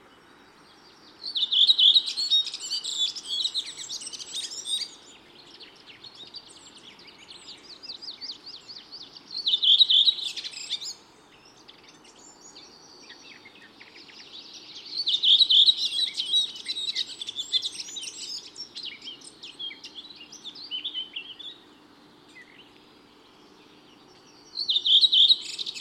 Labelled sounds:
Redwing (Turdus iliacus)
- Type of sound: song